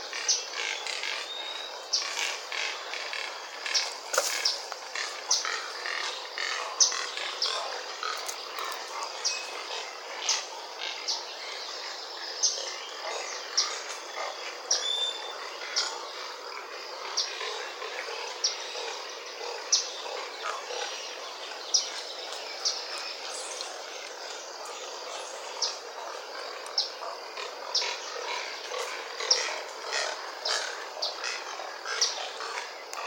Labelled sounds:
American Yellow Warbler (Setophaga aestiva)